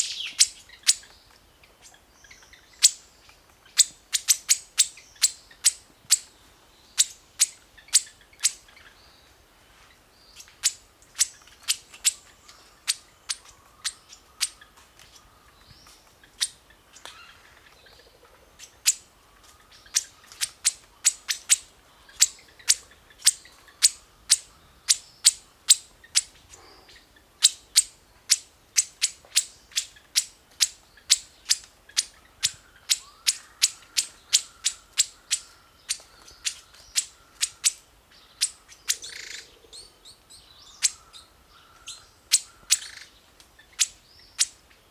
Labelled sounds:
Sao Tome Weaver (Ploceus sanctithomae)